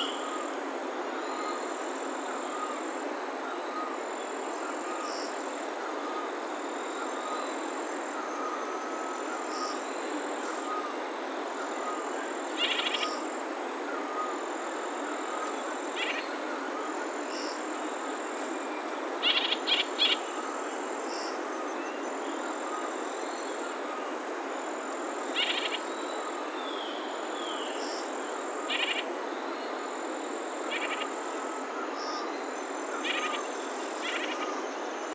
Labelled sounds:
Black-winged Cuckooshrike (Lalage melaschistos)